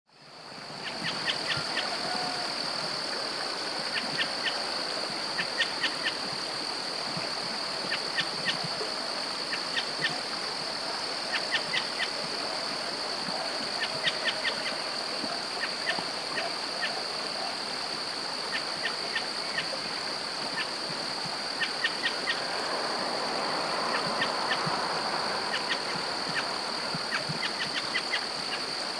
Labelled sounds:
Great Thrush (Turdus fuscater)
- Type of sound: call
- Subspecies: gigantodes
- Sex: male
- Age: adult
- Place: Hoya de Loja - Quebrada Quilloyacu, Ecuador
- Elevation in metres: 2300
- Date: 2016-09-13 08:00